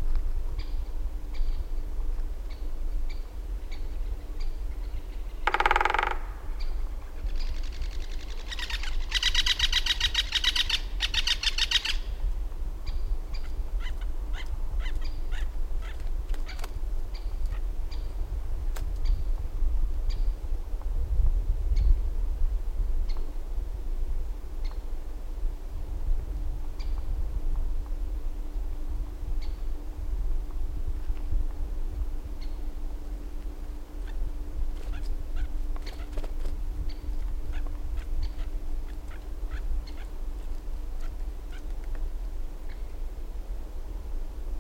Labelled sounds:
Great Spotted Woodpecker (Dendrocopos major)